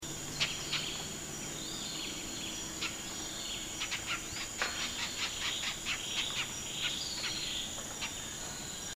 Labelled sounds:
Oriental Dollarbird (Eurystomus orientalis)
- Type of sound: call
- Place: Rainforest Discovery Center, Sepilok, Sabah, Borneo, Malaysia
- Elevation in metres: 35
- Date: 2009-11-01 08:00